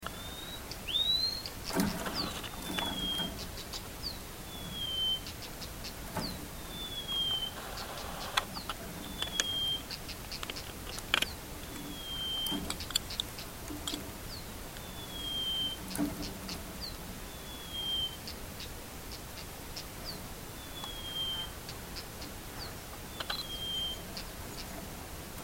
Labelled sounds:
Cinnamon-breasted Warbler (Euryptila subcinnamomea)
- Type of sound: call
- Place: Victoria West, Bo-Karoo, Northern Cape, South Africa
- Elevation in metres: 1300
- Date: 2016-08-13 17:00